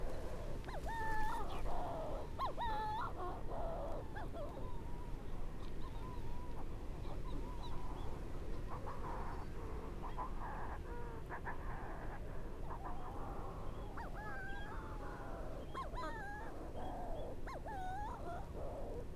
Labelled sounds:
Manx Shearwater (Puffinus puffinus)
- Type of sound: call, song
- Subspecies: puffinus
- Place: Marloes and St. Brides, Pembrokeshire, Wales, United Kingdom
- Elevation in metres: 30
- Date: 2016-05-20 00:25
- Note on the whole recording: Manx shearwater call and song ..? not filtered ... parabolic ... background noise ... calls coming from a burrow